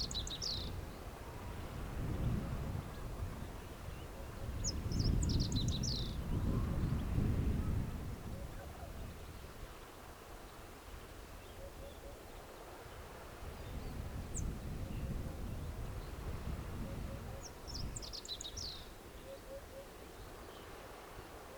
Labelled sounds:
Rock Bunting (Emberiza cia)
- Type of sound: song